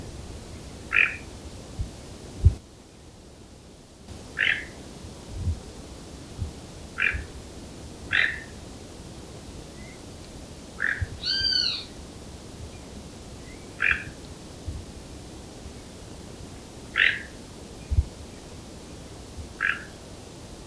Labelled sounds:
Toco Toucan (Ramphastos toco)
- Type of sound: call
- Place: Iaras, Iaras, São Paulo, Brazil
- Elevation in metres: 650
- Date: 2018-05-15 15:30